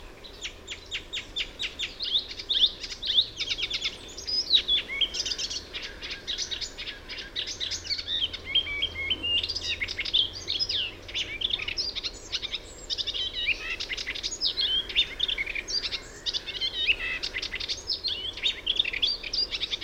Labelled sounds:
Icterine Warbler (Hippolais icterina)
- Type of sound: song
- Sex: male
- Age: adult
- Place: Munkahusviken, Karlshamn, Blekinge län, Sweden
- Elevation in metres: 0
- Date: 2023-06-08 12:50